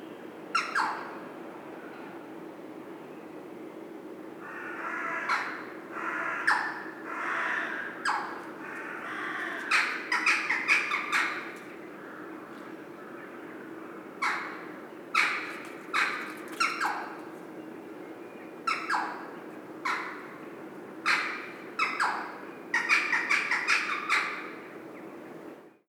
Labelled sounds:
Western Jackdaw (Coloeus monedula)
- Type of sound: call